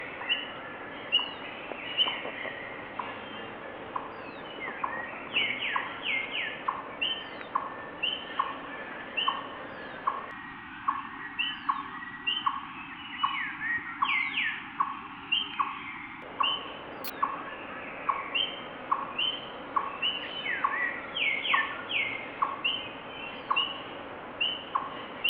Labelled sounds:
Green Barbet (Stactolaema olivacea)
- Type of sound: call
- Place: Vikongwa camp and general area, Ndundulu, Udzungwa Mts, Tanzania
- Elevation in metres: 1575
- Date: 2018-11-04 15:38
- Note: Volume increase and very aggressive low pass filter applied using Audacity. Also, used a stop-band-filter